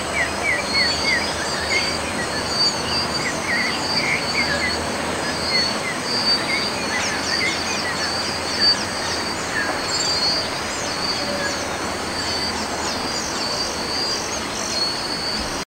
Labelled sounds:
Snowy-crowned Robin-Chat (Cossypha niveicapilla)
- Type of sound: song